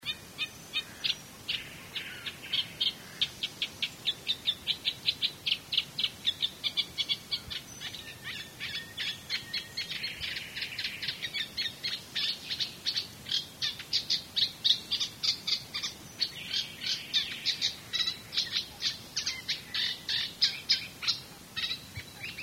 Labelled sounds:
Eurasian Reed Warbler (Acrocephalus scirpaceus)
- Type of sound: birds
- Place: Gurre Sø 10 song, songs of, Denmark
- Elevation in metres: 2
- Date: 1982-05-24